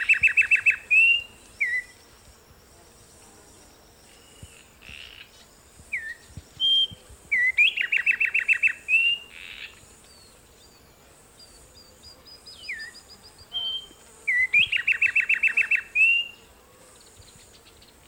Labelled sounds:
Black-striped Sparrow (Arremonops conirostris)
- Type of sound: song